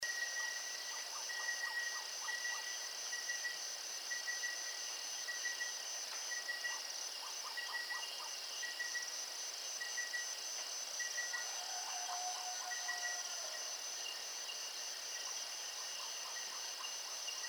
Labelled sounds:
Bates's Nightjar (Caprimulgus batesi)
- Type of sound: song
- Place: Sempaya, Semuliki National Park, Bundibugyo, Western Region, Uganda
- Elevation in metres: 700
- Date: 2015-03-08 05:57
- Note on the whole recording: See XC283874. Habitat: secondary evergreen forest, grassland